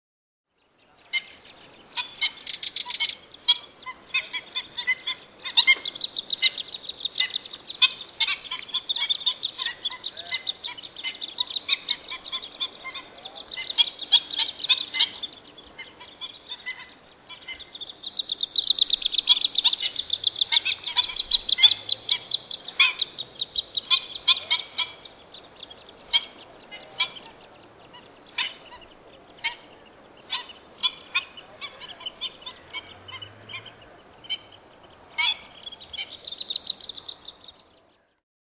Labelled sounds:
Black-winged Stilt (Himantopus himantopus)
- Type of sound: begging call, call
- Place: Calasetta, Carbonia-Iglesias, Sardinia, Italy
- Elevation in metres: 0
- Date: 2013-08-07 07:00
- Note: Adults and juveniles calling